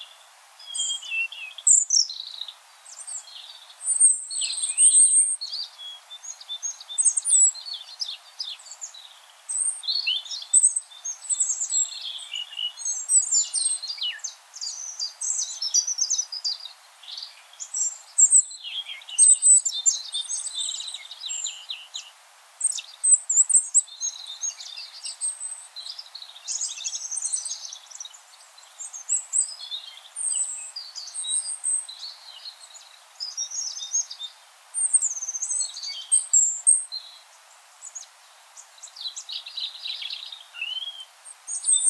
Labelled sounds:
European Robin (Erithacus rubecula)